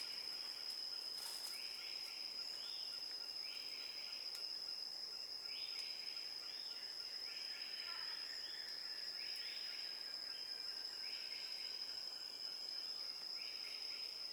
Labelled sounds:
Dusky Long-tailed Cuckoo (Cercococcyx mechowi)
- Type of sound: song
- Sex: male
- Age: adult
- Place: Mbam et Djerem National Park, WCS research station for Chimpanzee studies, main camp, Cameroon
- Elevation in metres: 750
- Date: 2019-03-04 08:00
- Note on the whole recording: Actually I do not know whether is the same male than in previous recordings. Also on forest interior and maybe perched on canopy